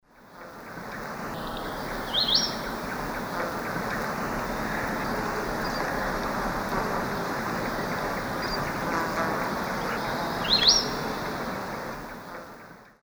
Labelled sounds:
Andean Tinamou (Nothoprocta pentlandii)
- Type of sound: song
- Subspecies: ambigua
- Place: Loja: SE of Celica, Ecuador
- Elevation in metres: 1550